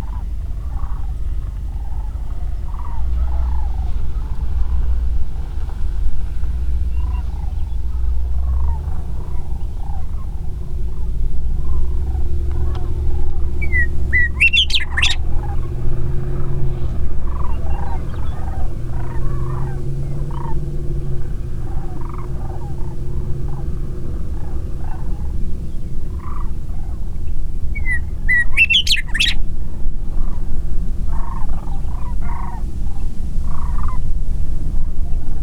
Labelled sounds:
Western Meadowlark (Sturnella neglecta)
- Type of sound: song